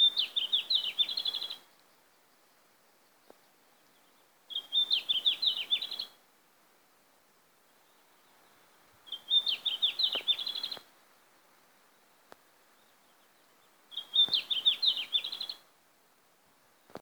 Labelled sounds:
Red-flanked Bluetail (Tarsiger cyanurus)
- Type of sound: song